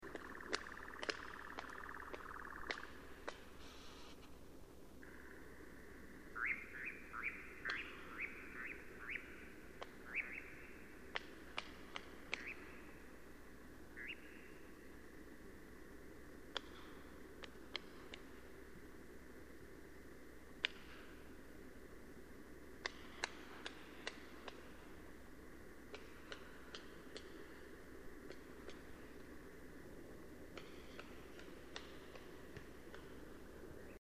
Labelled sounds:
European Nightjar (Caprimulgus europaeus)
- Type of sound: call
- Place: Kroppetorp, Tibro, Västergötland, Sweden
- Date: 2007-06-04